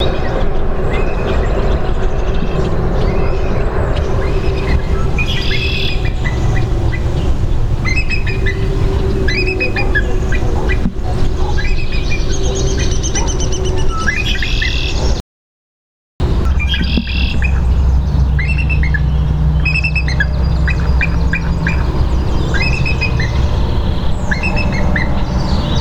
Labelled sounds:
Bald Eagle (Haliaeetus leucocephalus)
- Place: Portage Point, Ford River Township (near Escanaba), Delta County, Michigan, United States
- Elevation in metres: 180
- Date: 2021-07-06 09:00
- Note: Birds were in tree across the marsh, at least 100 meters away. One had a white head and tail, but I was unable to see if the second bird was an adult (facing into the sun). The tree was near the shore of Lake Michigan, and is in an area that eagles frequent. Two consecutive recordings were spliced with a one-second silent separation. I am uncertain whether all the song/calls were made by one bird, or whether I was recording a duet